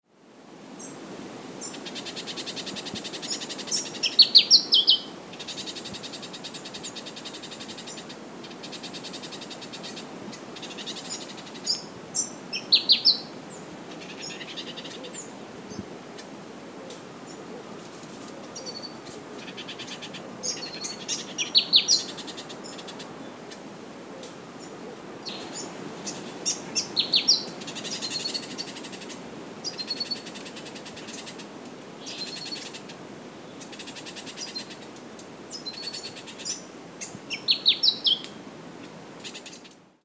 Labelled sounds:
Grey Sunbird (Cyanomitra veroxii)
- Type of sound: song
- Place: Umlalazi NR, Mtunzini, KwaZulu-Natal, South Africa
- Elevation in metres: 20
- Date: 2016-04-10 08:00
- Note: Note that the harsh call is a begging Black-throated Wattle-eye chick. The sunbird is giving the sharp, discreet song. I never actually saw the bird, but I am 90% sure it is a Grey Sunbird (the other option being Olive Sunbird in that habitat)